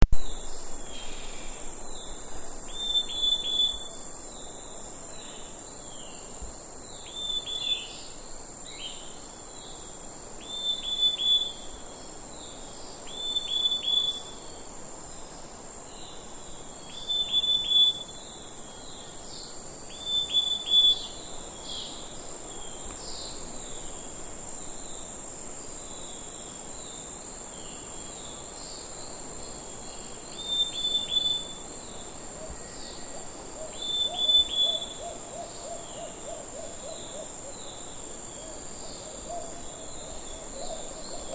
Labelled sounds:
Palau Flycatcher (Myiagra erythrops)
- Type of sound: song
- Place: Crocodile Road, Peleliu, Palau
- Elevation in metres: 10
- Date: 2012-11-24 06:30